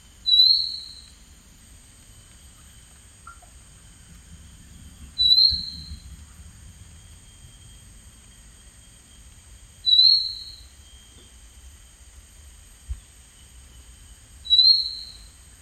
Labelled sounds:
Malayan Black-capped Babbler (Pellorneum nigrocapitatum)
- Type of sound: call
- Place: Panti Bird Sanctuary, Johor, Malaysia
- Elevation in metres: 10
- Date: 2022-06-03 11:38